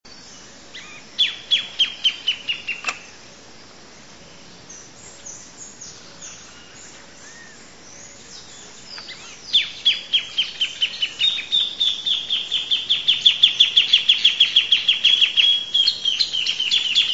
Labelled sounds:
Greater Thornbird (Phacellodomus ruber)
- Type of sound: call, song
- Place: Estancia S. Juan Poriahu, Corrientes, Argentina
- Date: 1992-11-10